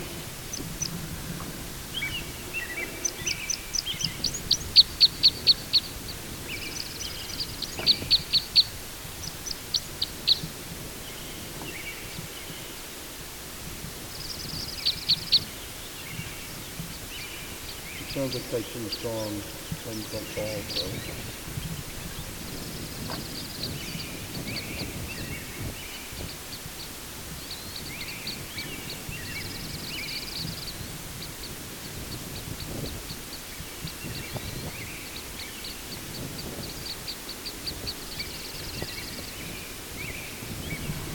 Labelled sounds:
Red Crossbill (Loxia curvirostra)
- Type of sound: song
- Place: Highway 20, Stop 3, near Riske Creek, Cariboo, British Columbia, Canada
- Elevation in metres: 1000
- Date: 2019-03-31 09:15
- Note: Songs. We identified the flight call type (3) by ear but it doesn't appear that we were able to get recordings of it. This particular recording has songs. Recorded at the edge of a Douglas-fir forest. Numerous other birds were present and they were all vocal, especially the white-winged crossbills. Equipment: Sony PCM-M10, Sennheiser ME62, and a Telinga 22 inch parabola. A human voice is also audible